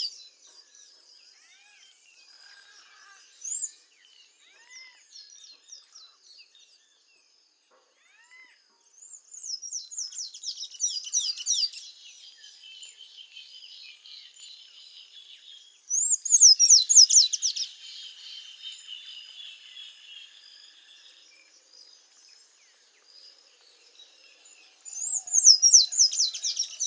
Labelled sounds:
Sayaca Tanager (Thraupis sayaca)
- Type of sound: dawn song